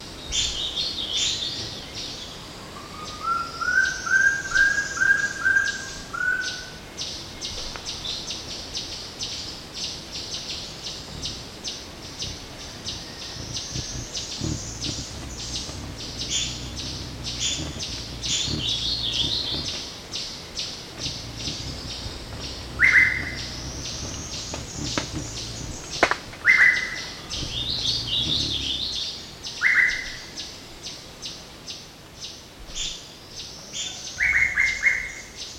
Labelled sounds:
Schwartz's Antthrush (Chamaeza turdina)
- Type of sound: call
- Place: Zona Amortiguación PNN Cueva de los Guacharos, El Diviso, Acevedo, Huila, Colombia
- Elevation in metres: 1950
- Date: 2005-08-18